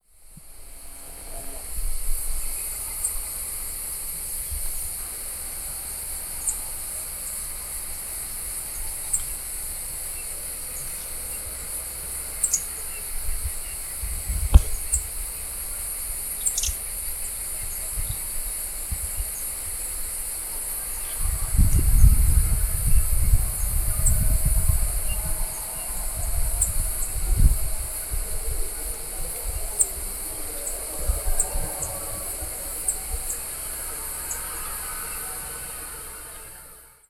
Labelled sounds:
Cirl Bunting (Emberiza cirlus)
- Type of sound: call
- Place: Serres, Central Macedonia, Makedonia Thraki, Greece
- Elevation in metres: 30
- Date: 2017-07-10 08:30